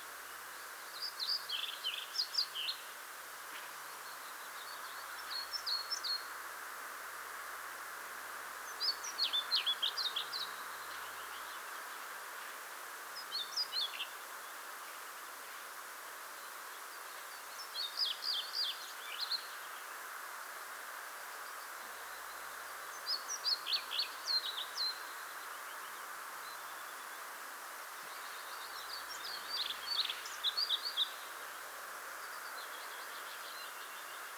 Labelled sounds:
Bluethroat (Luscinia svecica)
- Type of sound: song